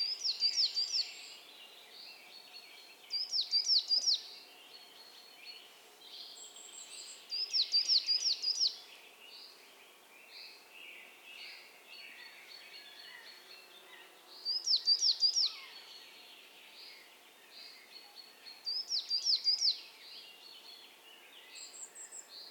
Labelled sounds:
Coal Tit (Periparus ater)
- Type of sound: song